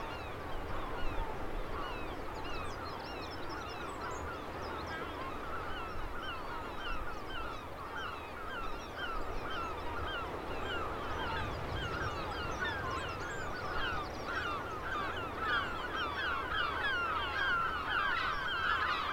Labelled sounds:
European Herring Gull (Larus argentatus)